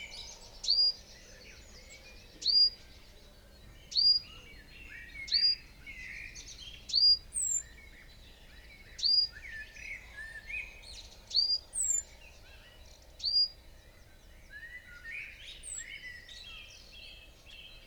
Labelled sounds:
Coal Tit (Periparus ater)
- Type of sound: call